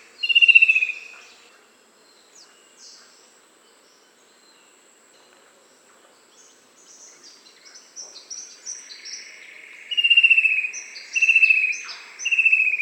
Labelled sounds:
Fan-tailed Cuckoo (Cacomantis flabelliformis)
- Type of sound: song